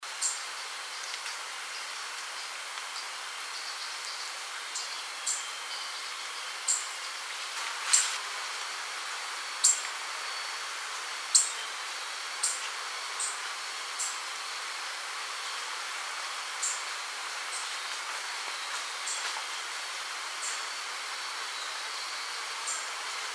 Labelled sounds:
Crimson-crowned Flowerpecker (Dicaeum nehrkorni)
- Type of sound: call
- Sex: male
- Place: Sulawesi, Lore Lindu, mid levels, Anaso Trail, North Lore, Poso, Indonesia
- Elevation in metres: 2100
- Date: 2014-10-01 09:33
- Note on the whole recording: Probably the same bird as XC203657